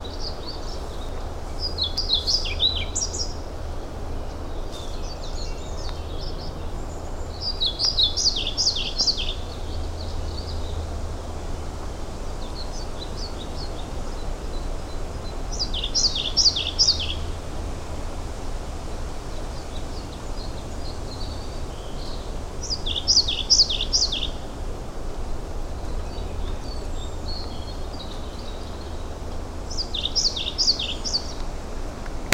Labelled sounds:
European Pied Flycatcher (Ficedula hypoleuca)
- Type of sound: song
- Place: Oberhavel (near Liebenwalde), Brandenburg, Germany
- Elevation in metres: 50
- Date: 2016-05-18 13:50